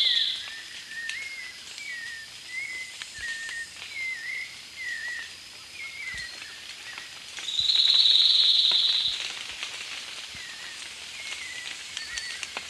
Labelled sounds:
Scalloped Antbird (Myrmoderus ruficauda)
- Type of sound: song